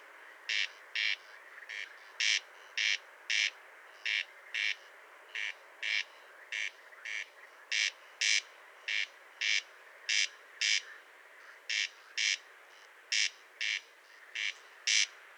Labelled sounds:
Corn Crake (Crex crex)
- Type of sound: song